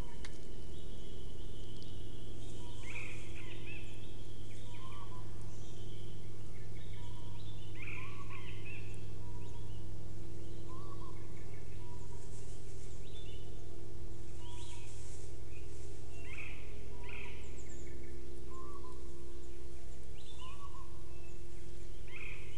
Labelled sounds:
Australian Owlet-nightjar (Aegotheles cristatus)
- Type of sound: call